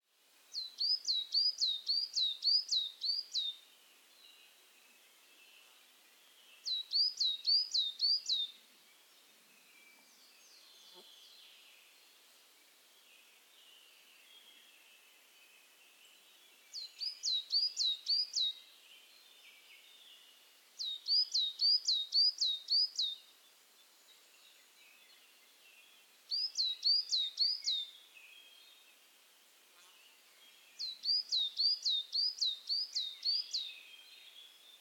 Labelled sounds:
Coal Tit (Periparus ater)
- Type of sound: song
- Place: Noteć Forest, Greater Poland Voivodeship, Poland
- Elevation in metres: 70
- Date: 2022-06-07 9:50